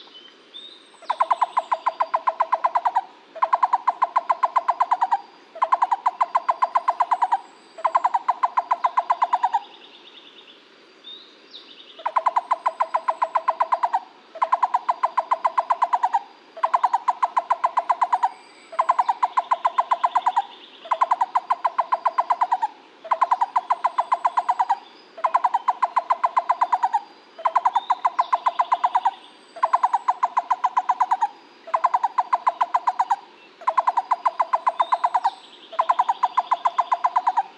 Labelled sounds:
Chinese Barbet (Psilopogon faber)
- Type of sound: song